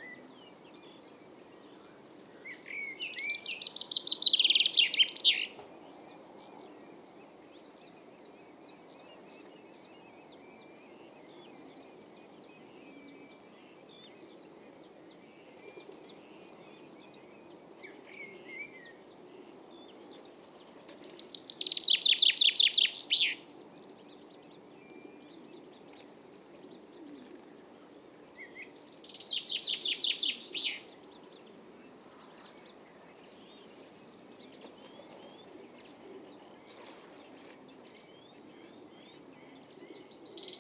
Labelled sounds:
Common Chaffinch (Fringilla coelebs)
- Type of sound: song